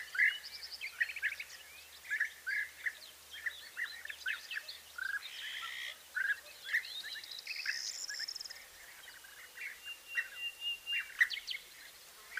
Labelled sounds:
European Bee-eater (Merops apiaster)